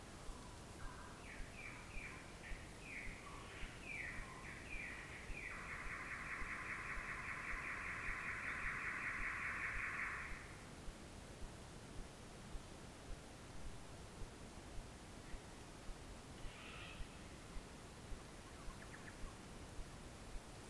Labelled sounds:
Superb Lyrebird (Menura novaehollandiae)
- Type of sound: mimicry/imitation, song
- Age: adult
- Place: Tidbinbilla, mountain creek, Australian Capital Territory, Australia
- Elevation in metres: 900
- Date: 2020-05-29 16:45